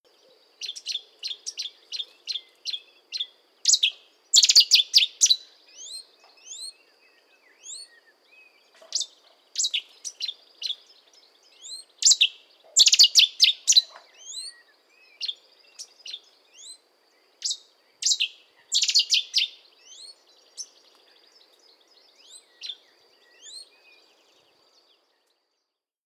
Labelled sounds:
Cetti's Warbler (Cettia cetti)
- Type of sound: call, song
- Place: S´Albufera, Mallorca, Spain
- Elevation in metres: 0
- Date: 2018-04-07 19:00